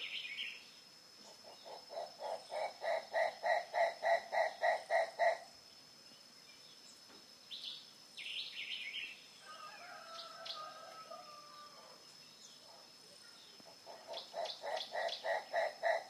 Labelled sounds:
Knysna Turaco (Tauraco corythaix)
- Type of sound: call